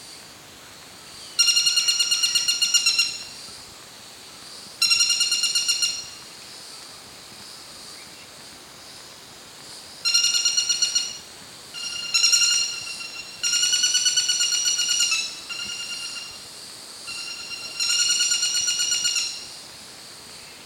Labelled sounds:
Greater Flameback (Chrysocolaptes guttacristatus)
- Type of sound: call
- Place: Khao Yai National Park, Trail 6, Thailand
- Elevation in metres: 750
- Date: 1983-03-13 10:15
- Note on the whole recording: 3 agitated birds in big trees, in evergreen forest on ridge on top of Mo Singto trail